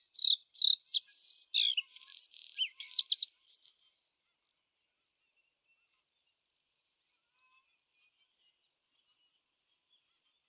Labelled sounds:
Bluethroat (Luscinia svecica)